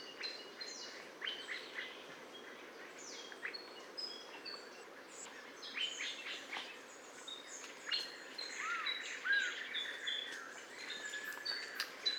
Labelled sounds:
Baumann's Olive Greenbul (Phyllastrephus baumanni)
- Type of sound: song